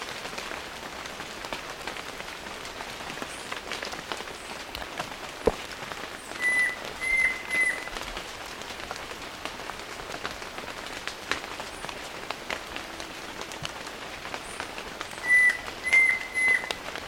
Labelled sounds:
White-bellied Antpitta (Grallaria hypoleuca)